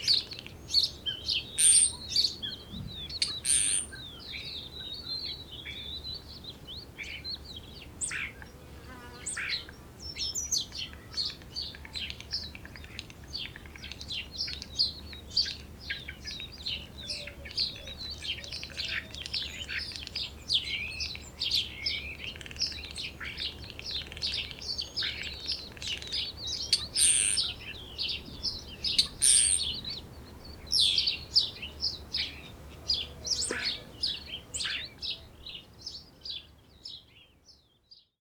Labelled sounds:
House Sparrow (Passer domesticus)
- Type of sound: call